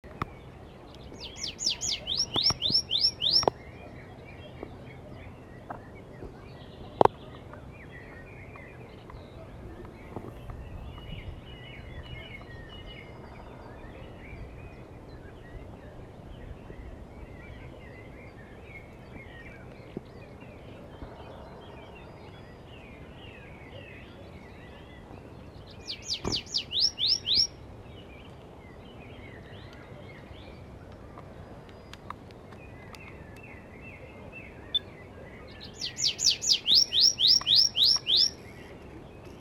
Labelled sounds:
Tree Pipit (Anthus trivialis)
- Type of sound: song
- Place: Mykolaivs'kyi district, Lviv Oblast, Ukraine
- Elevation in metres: 340
- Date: 2017-05-17 19:00
- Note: leafy forest